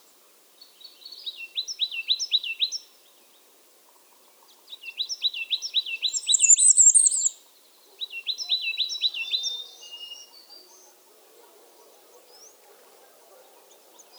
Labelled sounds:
Bay-breasted Warbler (Setophaga castanea)
- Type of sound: song